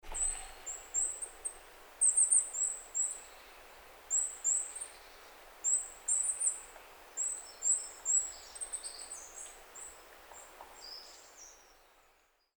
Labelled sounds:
Goldcrest (Regulus regulus)
- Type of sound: call
- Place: Gmina Iłowo-Osada (near Iłowo-Osada), działdowski, warmińsko-mazurskie, Poland
- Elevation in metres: 140
- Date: 2016-09-25 09:30